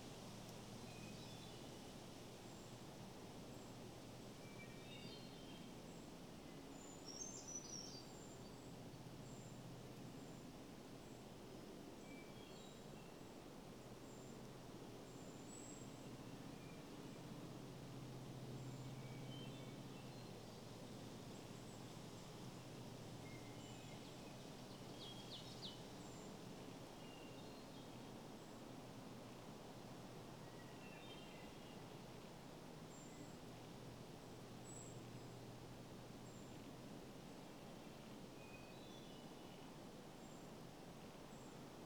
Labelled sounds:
Ovenbird (Seiurus aurocapilla)
- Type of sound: song